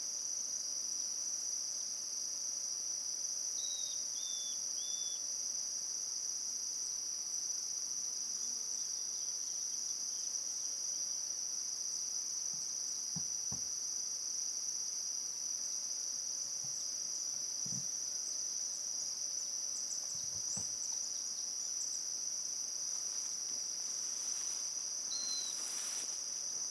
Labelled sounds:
Rufous Casiornis (Casiornis rufus)
- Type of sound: call, song
- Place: General Obligado, Santa Fe, Argentina
- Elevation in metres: 60
- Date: 2020-02-25 08:10
- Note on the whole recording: In a Humid-Chaco forest on a Guayacán (Libidibia paraguariensis)